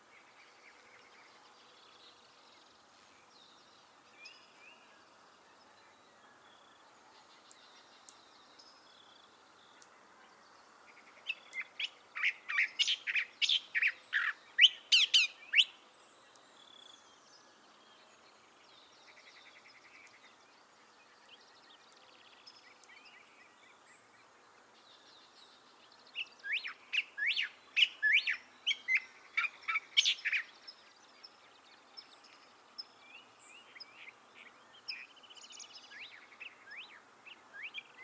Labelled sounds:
California Thrasher (Toxostoma redivivum)
- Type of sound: song